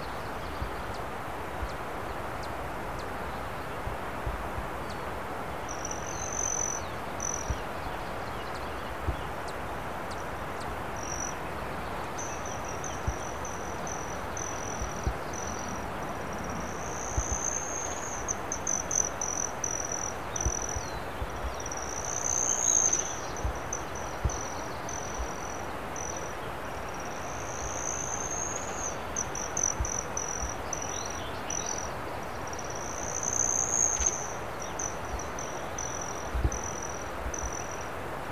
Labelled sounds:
Broad-tailed Hummingbird (Selasphorus platycercus)
- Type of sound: call